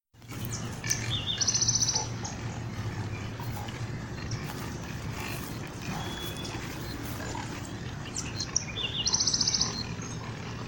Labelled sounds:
Neotropic Cormorant (Nannopterum brasilianum)
- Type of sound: song
- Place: Costa del Este, near Panama City, Panama
- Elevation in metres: 0
- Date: 2020-05-07 06:56